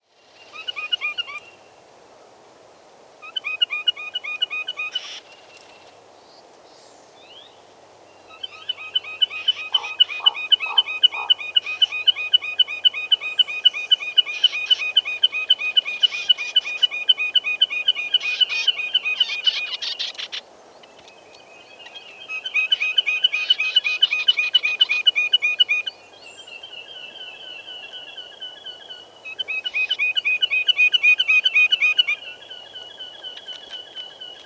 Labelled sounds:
Krüper's Nuthatch (Sitta krueperi)
- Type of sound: song
- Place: Pozantı, Adana, Turkey
- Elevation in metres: 1700
- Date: 2020-12-19 09:00
- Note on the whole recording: High-pass filtered (750Hz, 6dB). r-05 + pro-mini